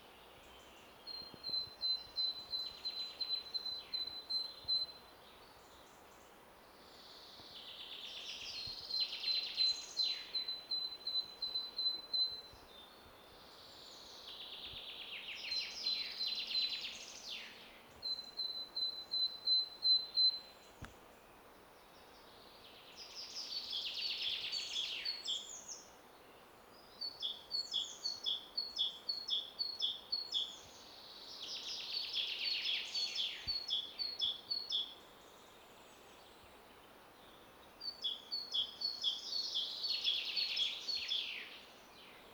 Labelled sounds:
Great Tit (Parus major)
- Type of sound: call
- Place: Nowy Sącz, Nowy Sącz, Małopolskie, Poland
- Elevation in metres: 380
- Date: 2022-06-12 07:30